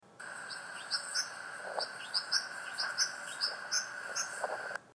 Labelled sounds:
Brown Gerygone (Gerygone mouki)
- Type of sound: song
- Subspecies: richmondi
- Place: New Lambton, New South Wales, Australia
- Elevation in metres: 50
- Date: 2012-12-23 08:00